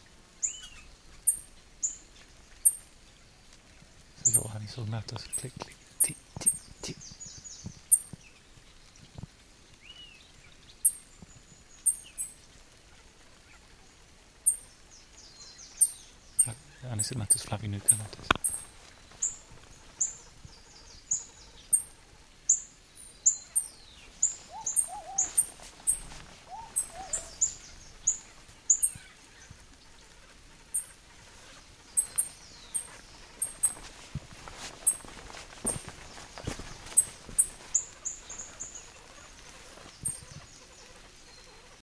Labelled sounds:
Blue-winged Mountain Tanager (Anisognathus somptuosus)
- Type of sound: Contact calls of small group